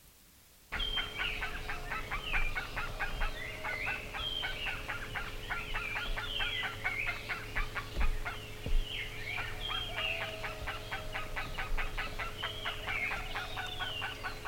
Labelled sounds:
Andean Guan (Penelope montagnii)
- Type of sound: call
- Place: Villa de Leyva, Boyacá, Colombia
- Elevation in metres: 2600